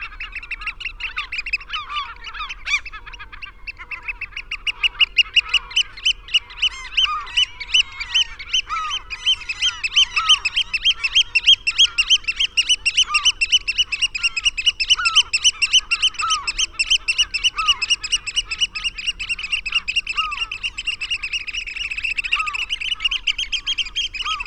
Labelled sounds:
Eurasian Oystercatcher (Haematopus ostralegus)
- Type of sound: alarm call, call, flight call
- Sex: female, male
- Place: Suffolk Coastal District, Suffolk, England, United Kingdom
- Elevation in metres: 0
- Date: 2009-06-18 04:30
- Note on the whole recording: Oystercatcher soundscape ... RSPB Havergate Island ... not filtered ... parabolic ... and a few overmodulation